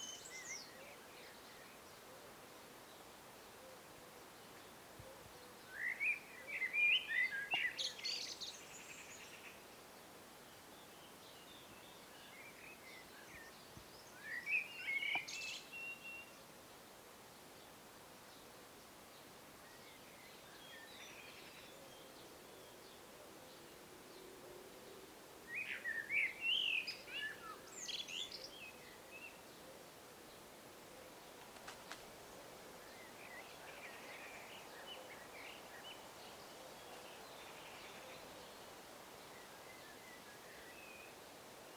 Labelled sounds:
European Serin (Serinus serinus)
- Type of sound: song